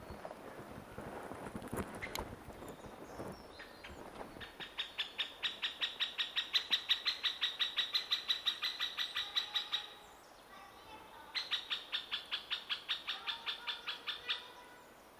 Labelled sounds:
Middle Spotted Woodpecker (Dendrocoptes medius)
- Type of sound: call
- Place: Park Zielona (near Dąbrowa Górnicza), Dąbrowa Górnicza, Śląskie, Poland
- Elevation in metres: 260
- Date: 2022-03-27 15:00